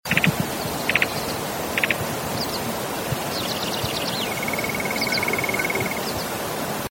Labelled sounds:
Olive-crowned Crescentchest (Melanopareia maximiliani)
- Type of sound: song types
- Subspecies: argentina
- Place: Catamarca: between Las Juntas and La Silleta, Argentina
- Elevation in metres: 2000
- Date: 2022-11-23 09:00